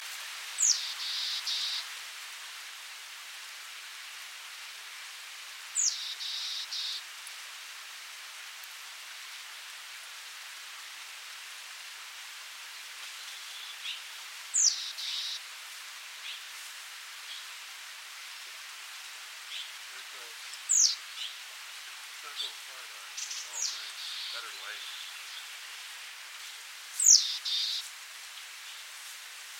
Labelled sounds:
Mexican Chickadee (Poecile sclateri)
- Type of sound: call
- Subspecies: eidos
- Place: FR 42B, East Turkey Creek Rd, Chiricahuas, Cochise County, Arizona, United States
- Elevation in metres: 1900
- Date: 2013-05-04 06:25